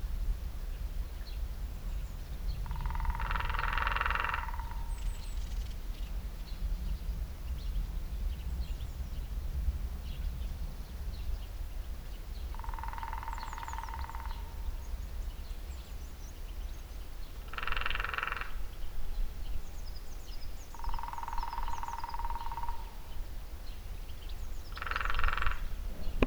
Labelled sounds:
Lesser Spotted Woodpecker (Dryobates minor)
- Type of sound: drumming